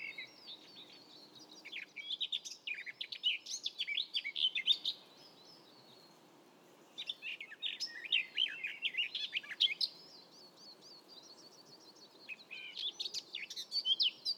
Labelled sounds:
Garden Warbler (Sylvia borin)